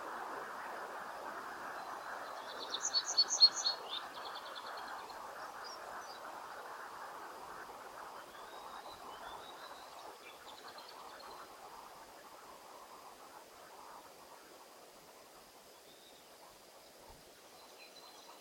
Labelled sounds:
Semicollared Flycatcher (Ficedula semitorquata)
- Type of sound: song